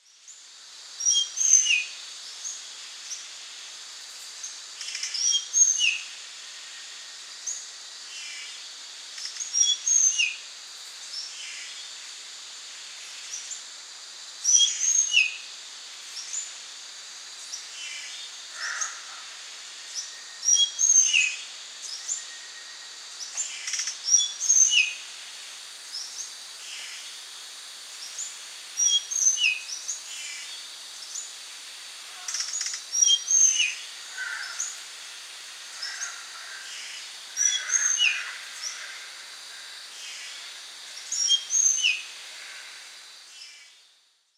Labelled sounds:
Sunda Blue Flycatcher (Cyornis caerulatus)
- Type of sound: call, song
- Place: near Borneo Rainforest Lodge, Danum Valley, Sabah, Malaysia
- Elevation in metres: 180
- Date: 2015-07-22 09:00